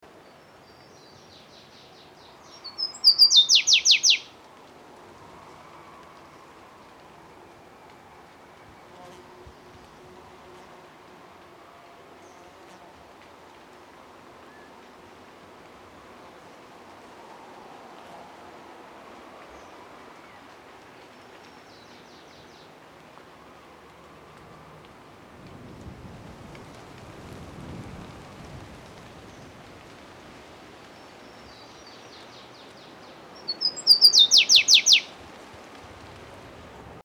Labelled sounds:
Flavescent Warbler (Myiothlypis flaveola)
- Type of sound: song
- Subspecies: flaveola
- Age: adult
- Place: Parauapebas, Para, Brazil
- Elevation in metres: 440
- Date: 2020-03-12 06:30